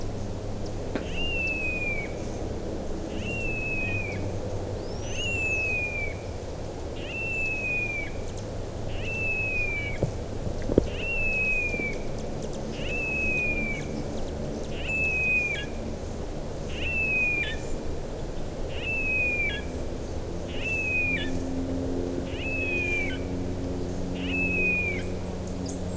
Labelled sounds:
Chestnut-sided Shrike-Vireo (Vireolanius melitophrys)
- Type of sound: song
- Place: Coajomulco, Huitzilac, Morelos, Mexico
- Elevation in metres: 2600
- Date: 2020-11-28 07:00